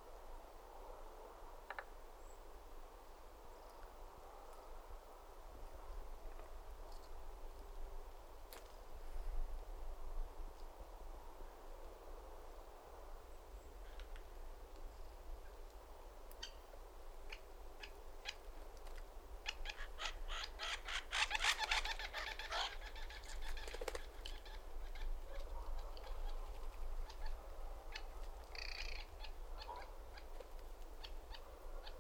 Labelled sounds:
Great Spotted Woodpecker (Dendrocopos major)